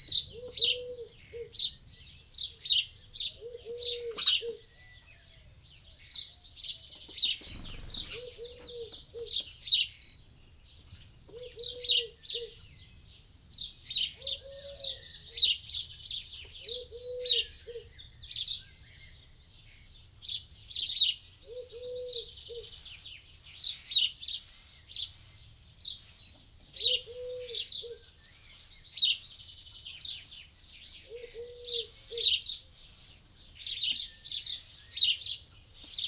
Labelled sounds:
House Sparrow (Passer domesticus)
- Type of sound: call
- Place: Ryedale District (near Helperthorpe), North Yorkshire, England, United Kingdom
- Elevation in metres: 80
- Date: 2018-05-31 07:42